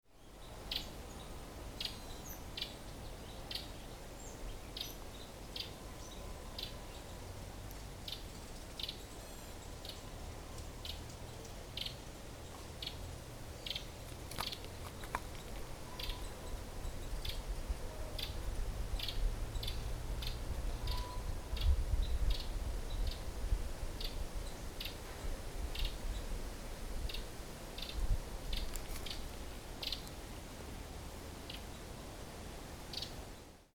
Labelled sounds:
Evergreen Forest Warbler (Bradypterus lopezi)
- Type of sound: alarm call
- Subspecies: granti
- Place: Zomba plateau, Malawi
- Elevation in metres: 1600
- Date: 2009-04-26 15:00